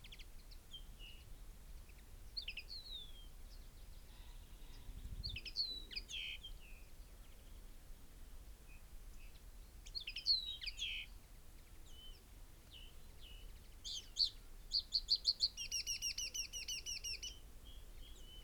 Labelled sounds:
Common Linnet (Linaria cannabina)
- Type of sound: song